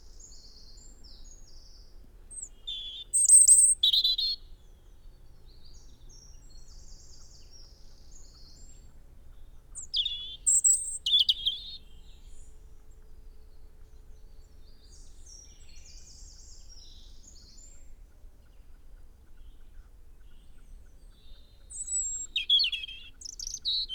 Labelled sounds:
European Robin (Erithacus rubecula)
- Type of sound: song